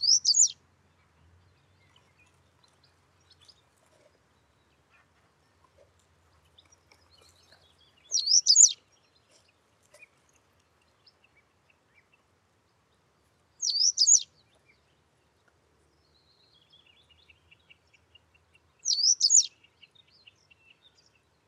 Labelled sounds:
Citrine Wagtail (Motacilla citreola)
- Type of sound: song